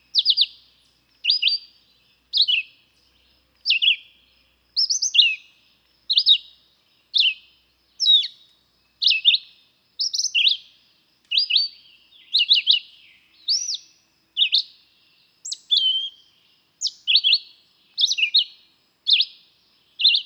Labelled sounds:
Red-eyed Vireo (Vireo olivaceus)
- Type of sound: song